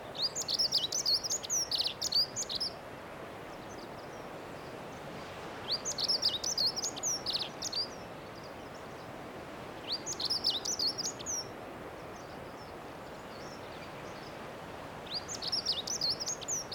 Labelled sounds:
Dunnock (Prunella modularis)
- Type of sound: song
- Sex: male
- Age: adult
- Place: Arrondissement de Quimper (near Fouesnant), Finistère, Bretagne, France
- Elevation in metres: 10
- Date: 2022-02-17 08:55